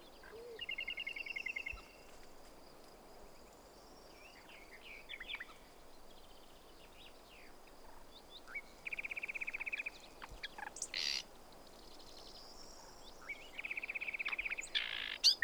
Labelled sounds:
Common Nightingale (Luscinia megarhynchos)
- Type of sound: song